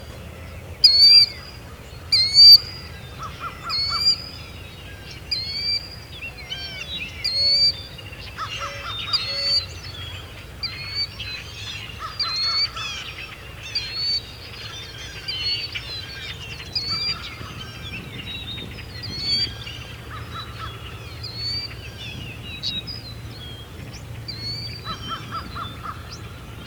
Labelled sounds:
Killdeer (Charadrius vociferus)
- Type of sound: call
- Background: Mourning Dove (Zenaida macroura), Blue Jay (Cyanocitta cristata), etc.)
- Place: Iola, Grimes County, Texas, United States
- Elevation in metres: 60
- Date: 1990-02-12 09:30
- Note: Recording made at Riverback Farm on the Navasota River near Iola, Texas. Habitat was on weedy field cut from the hardwood bottomland of the flood plane. Equipment was Panasonic SV250 cassette recorder and a Sennheiser ME88 microphone. The original recording is now archived at the Dudley T. Dougherty Natural Sounds Collection in Normanna, Texas